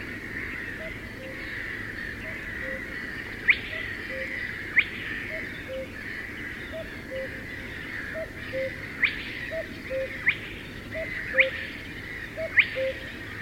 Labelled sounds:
Spotted Crake (Porzana porzana)
- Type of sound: song